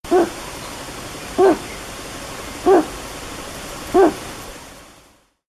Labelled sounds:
Red-knobbed Coot (Fulica cristata)
- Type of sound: song
- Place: Bathurst, Eastern Cape, South Africa
- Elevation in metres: 240
- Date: 2015-05-12 12:14